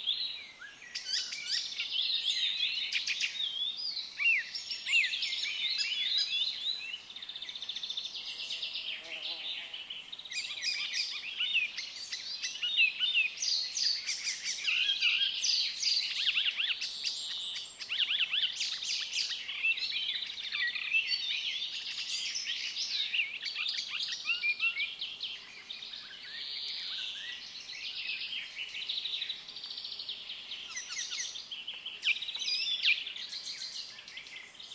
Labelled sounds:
Icterine Warbler (Hippolais icterina)
- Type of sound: song